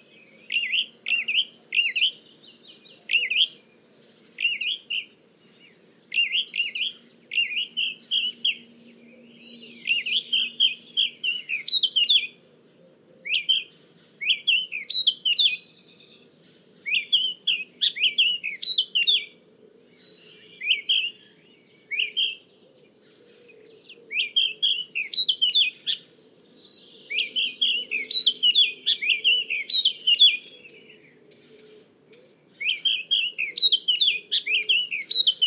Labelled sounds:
Eurasian Blackcap (Sylvia atricapilla)
- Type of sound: song
- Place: Sainte-Colombe, Côte-d'Or, Bourgogne-Franche-Comté, France
- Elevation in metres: 460
- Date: 2020-05-20 08:46